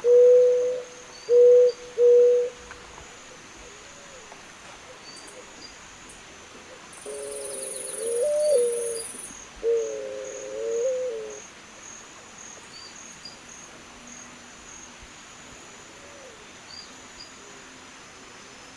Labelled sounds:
Zenaida Dove (Zenaida aurita)
- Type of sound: song